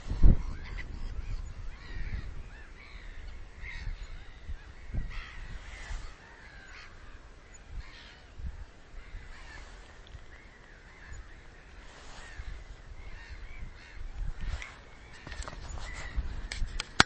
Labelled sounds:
Black-headed Gull (Chroicocephalus ridibundus)
- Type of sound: call, flight call
- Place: Gmina Kęty (near Malec), Powiat oświęcimski, Małopolskie, Poland
- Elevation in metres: 260
- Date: 2021-03-14 14:04